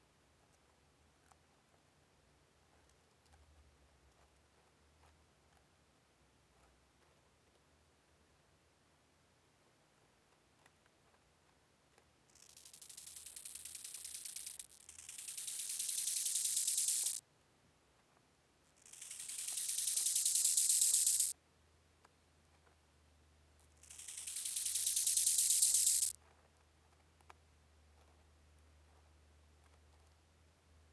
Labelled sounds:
Chorthippus biguttulus
- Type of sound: calling song
- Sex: male
- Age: adult
- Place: Turda, Turda gorge, 9IX2007, Romania
- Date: 2007-09-21 19:18
- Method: studio recording